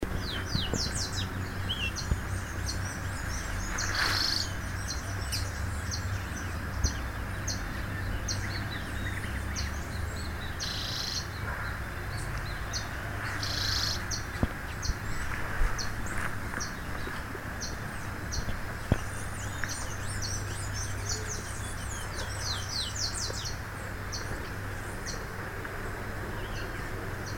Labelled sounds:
Yellow-bellied Seedeater (Sporophila nigricollis)
- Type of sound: song
- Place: Moniquirá, Moniquirá, Boyacá, Colombia
- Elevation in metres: 1700
- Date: 2016-11-25 06:00
- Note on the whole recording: three individuals singing